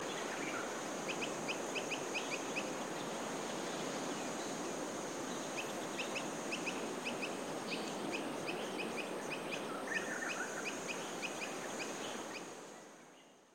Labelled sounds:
Black-headed Bee-eater (Merops breweri)
- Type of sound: call
- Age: adult
- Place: Pointe Pongara, Komo-Mondah, Estuaire, Gabon
- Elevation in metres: 10
- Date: 2022-10-22 10:00
- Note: Two birds on the edge of a forest bordering a narrow coastal savannah